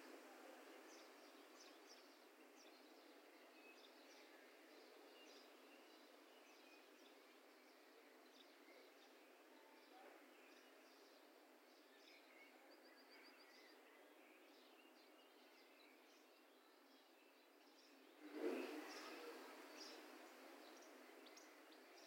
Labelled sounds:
House Sparrow (Passer domesticus)